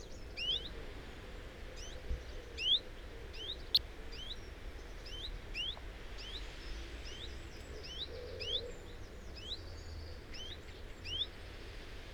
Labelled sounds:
Common Chiffchaff (Phylloscopus collybita)
- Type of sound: call
- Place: Ryedale District (near Helperthorpe), North Yorkshire, England, United Kingdom
- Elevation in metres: 80
- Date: 2016-07-13 07:53